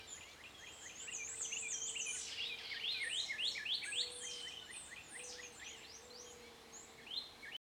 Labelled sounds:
American Redstart (Setophaga ruticilla)
- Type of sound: alarm call, song
- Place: Hephzibah, Richmond, Georgia, United States
- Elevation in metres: 120
- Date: 2012-05-03 08:00
- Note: Multiple Redstarts in a mixed flock of Black-and-White, Black-throated Blue, and Bay-breasted Warblers, and a Common Yellowthroat